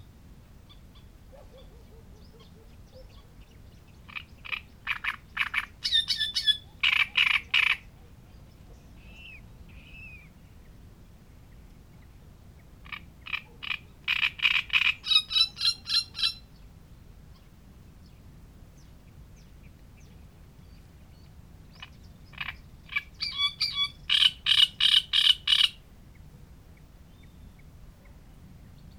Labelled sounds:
Great Reed Warbler (Acrocephalus arundinaceus)
- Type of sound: song